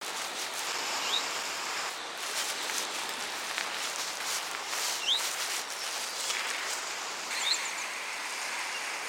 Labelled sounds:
Common Rosefinch (Carpodacus erythrinus)
- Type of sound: call
- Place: Hel, pucki, pomorskie, Poland
- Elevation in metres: 0
- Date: 2018-11-19 13:00